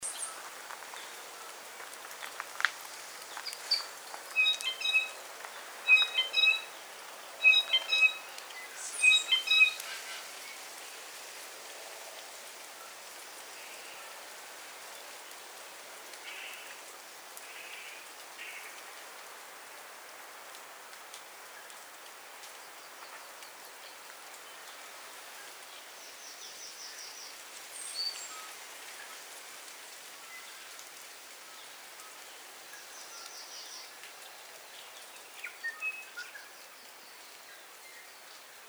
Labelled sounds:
North Island Saddleback (Philesturnus rufusater)
- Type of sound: call, song
- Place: Tiritiri Matangi Island, New Zealand
- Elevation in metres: 60
- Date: 2015-11-25 12:00
- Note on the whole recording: Natural song-like vocalization from an unseen bird in understory of native forest. I believe the quiet notes after 0:51 are also of this species